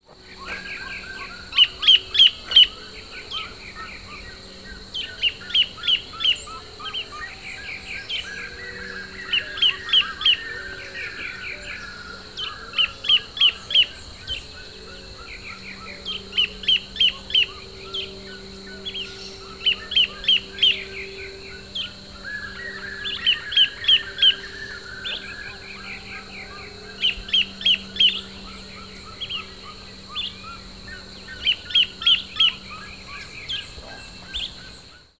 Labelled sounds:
Orange-breasted Thornbird (Phacellodomus ferrugineigula)
- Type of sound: song
- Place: Brejo da tesoura-do-brejo, Ipeúna, São Paulo, Brazil
- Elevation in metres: 650
- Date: 2019-09-15 07:00